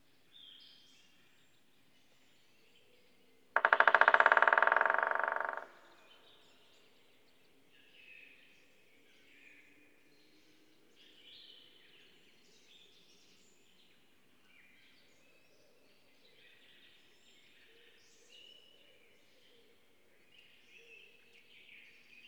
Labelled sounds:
White-backed Woodpecker (Dendrocopos leucotos)
- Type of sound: drumming
- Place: Czarna Białostocka (near Gmina Czarna Białostocka), białostocki, Podlaskie Voivodeship, Poland
- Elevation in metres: 140
- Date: 2014-03-22 16:30